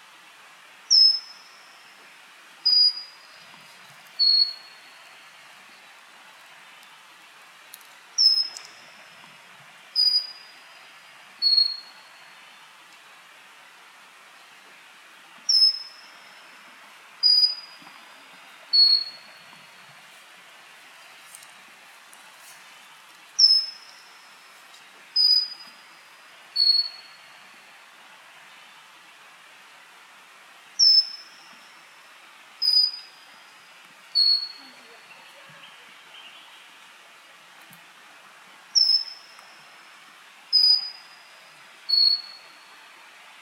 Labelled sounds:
Pygmy Cupwing (Pnoepyga pusilla)
- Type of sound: call